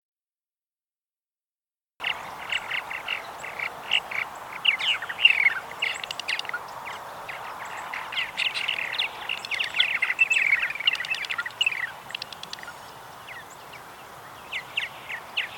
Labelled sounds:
Purple Martin (Progne subis)
- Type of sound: song
- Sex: female, male
- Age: adult
- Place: Lake City, Columbia County, Florida, United States
- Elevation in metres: 30
- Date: 2022-02-16 07:30
- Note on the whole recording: Mixed chorus of both males and females singing and calling at site of nesting gourds. Two seconds silence inserted at beginning and end of clip; minimal noise reduction applied in Audacity